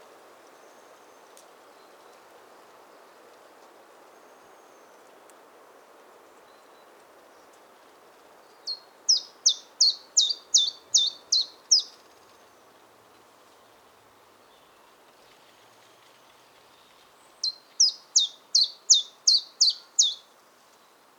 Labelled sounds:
Common Chiffchaff (Phylloscopus collybita)
- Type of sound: song